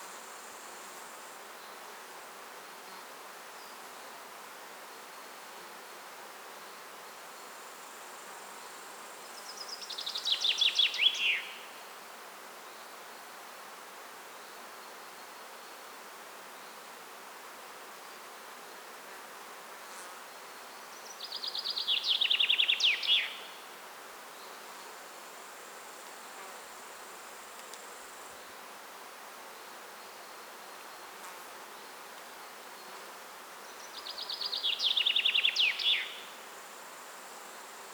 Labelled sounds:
Common Chaffinch (Fringilla coelebs)
- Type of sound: song